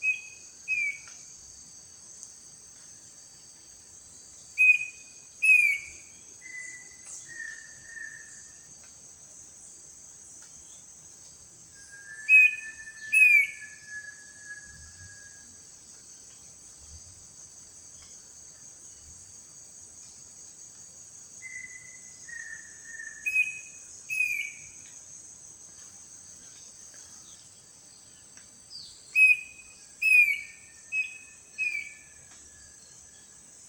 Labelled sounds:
Chestnut-backed Antbird (Poliocrania exsul)
- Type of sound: song